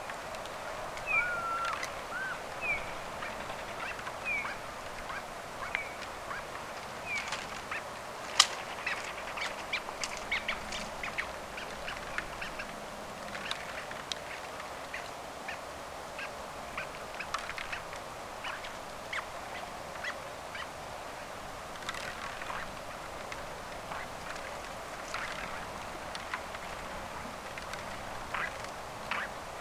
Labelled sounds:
Siberian Jay (Perisoreus infaustus)
- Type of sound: call
- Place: Vittjåkk, Arvidsjaur, Norrbotten, Sweden
- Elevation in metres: 550
- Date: 2018-03-13 07:00
- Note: Song like calls 00:00, excitement calls 00:09 and contact calls 00:28